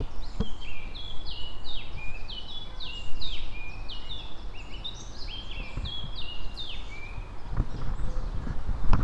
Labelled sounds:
Eurasian Blackcap (Sylvia atricapilla)
- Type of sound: song
- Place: Solar do Visconde de Vila Faia, Ponta Delgada, Açores, Portugal
- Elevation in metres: 40
- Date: 2022-03-22 08:37